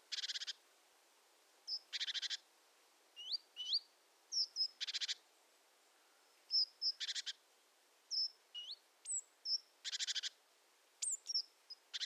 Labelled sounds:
Great Tit (Parus major)